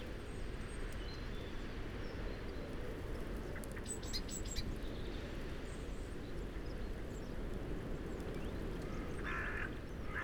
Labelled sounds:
Great Tit (Parus major)
- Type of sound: call